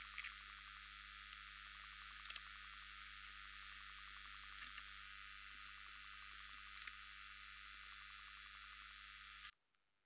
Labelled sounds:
Dodecanese Bright Bush-cricket (Poecilimon deplanatus)
- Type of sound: calling song